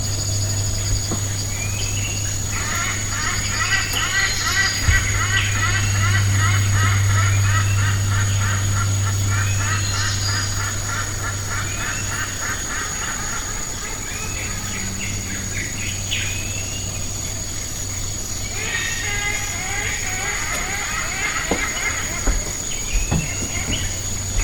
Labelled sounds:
Black-and-white-casqued Hornbill (Bycanistes subcylindricus)
- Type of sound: call
- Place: Kenya Kakamega Forest, Kenya
- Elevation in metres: 1600
- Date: 2010-09-05 16:27